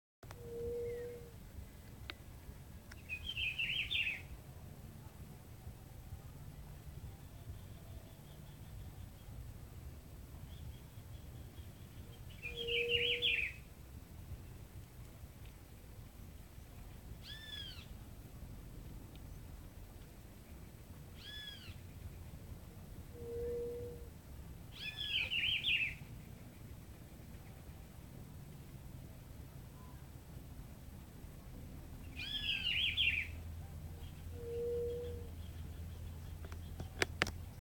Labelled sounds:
White-tipped Dove (Leptotila verreauxi)
- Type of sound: song
- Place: Assentamentos no pé da Serra Grande-Pão de Açúcar-alagoas-Brasil, Brazil
- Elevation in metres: 200
- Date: 2012-07-14 11:59
- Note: rolas. enquanto gravava essa juriti outras aves cantavam